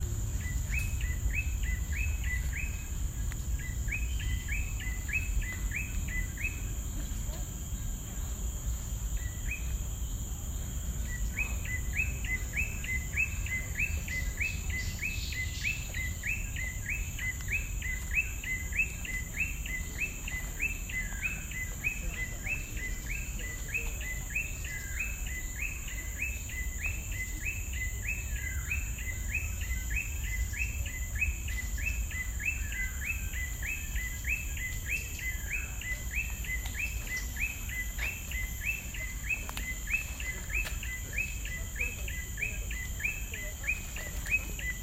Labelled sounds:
Rufous-tailed Tailorbird (Orthotomus sericeus)
- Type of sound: song
- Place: Dairy Farm Nature Park, Singapore
- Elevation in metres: 40
- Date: 2021-06-14 09:30